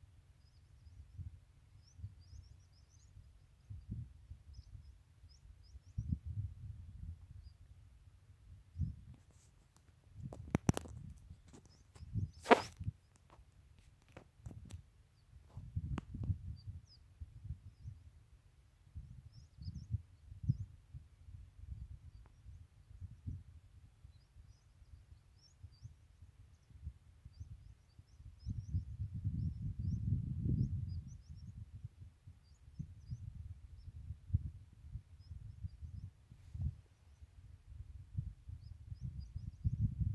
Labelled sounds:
Horned Lark (Eremophila alpestris)